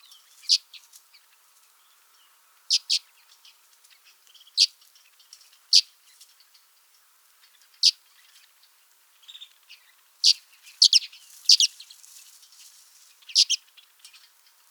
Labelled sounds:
Snow Bunting (Plectrophenax nivalis)